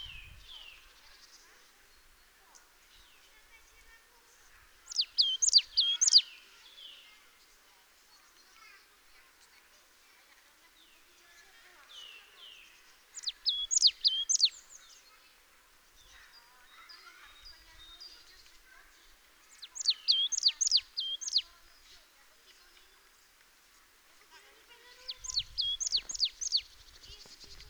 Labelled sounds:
Marsh Tit (Poecile palustris)
- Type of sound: song